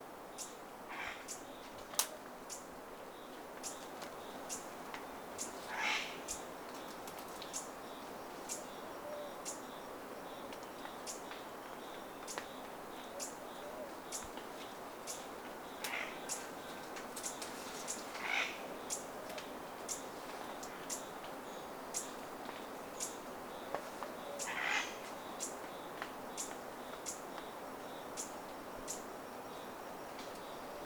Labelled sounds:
Greenish Puffleg (Haplophaedia aureliae)
- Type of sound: call
- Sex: male
- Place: Parque Regional Barbas-Bremen, Filandia, Quindio, Colombia
- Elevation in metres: 1800
- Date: 2013-01-22 15:30
- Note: Ref OHM267. Natural vocalization. Distance to Mic: 10 m. Oneindividual foraging insects in entangled understory. Low Montane Cloud Forest. Sunny weather. Not filtering